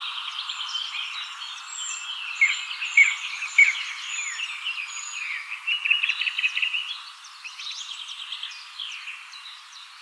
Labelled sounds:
Song Thrush (Turdus philomelos)
- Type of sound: song
- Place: Siebentischwald, Augsburg, Bavarian Swabia, Bavaria, Germany
- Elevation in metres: 500
- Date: 2014-06-02 05:30